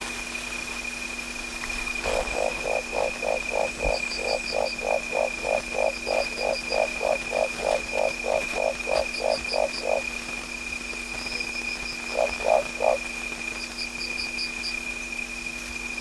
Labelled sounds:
Australian Boobook (Ninox boobook)
- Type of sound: call, song
- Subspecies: cinnamomina
- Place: Babar, inland from Tepa, Maluku, Indonesia
- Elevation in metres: 50
- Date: 2014-10-17 20:00
- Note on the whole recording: Potential future split as Babar Boobook